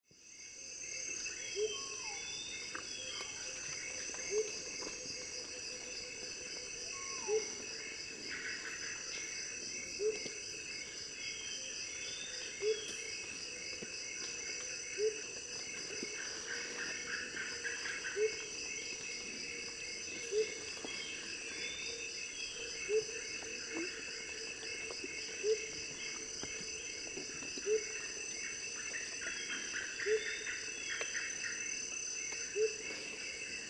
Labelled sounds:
Yellow-billed Barbet (Trachyphonus purpuratus)
- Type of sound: song
- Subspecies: goffinii
- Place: Abrafo forest, Ghana
- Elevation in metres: 190
- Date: 2017-11-10 07:46